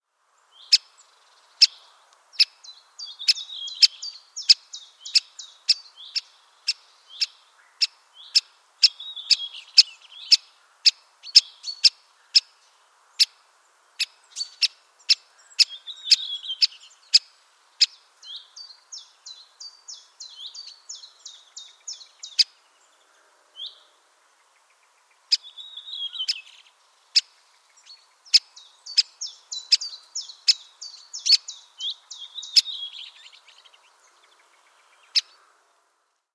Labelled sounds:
Great Spotted Woodpecker (Dendrocopos major)
- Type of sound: call
- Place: Staupshaugen, Levanger, Nord-Trøndelag, Norway
- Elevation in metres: 20
- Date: 2017-04-24 10:00